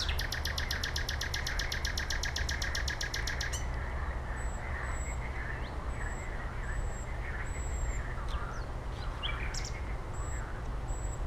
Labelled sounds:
Common Nightingale (Luscinia megarhynchos)
- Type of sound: song